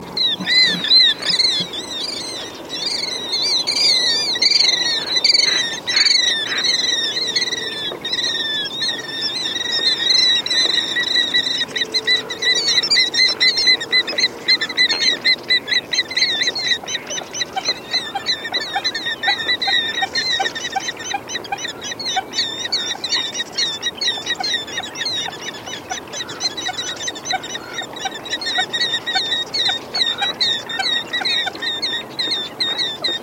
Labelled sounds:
Killdeer (Charadrius vociferus)
- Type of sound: alarm call, call
- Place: Piute Ponds, Los Angeles County, California, United States
- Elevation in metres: 700
- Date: 2015-02-08 07:50
- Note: Vocalizations by several killdeer at the edge of a pond. Equipment: Olympus LS-10, Telinga 22 inch dish, and Sennheiser ME62 microphone. Modifications to the file: cropped